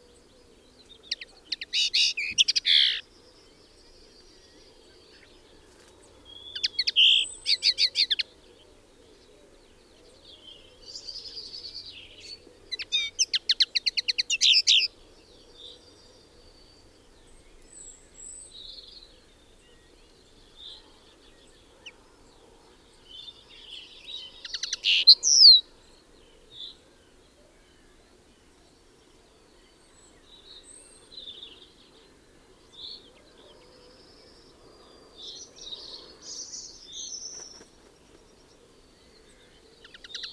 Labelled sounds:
Common Linnet (Linaria cannabina)
- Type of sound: song